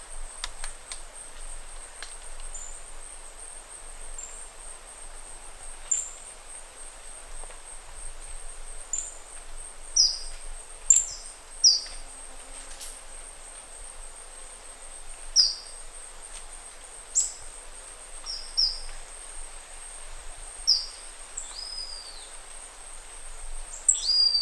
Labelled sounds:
Red-headed Manakin (Ceratopipra rubrocapilla)
- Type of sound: chamado/canto/lek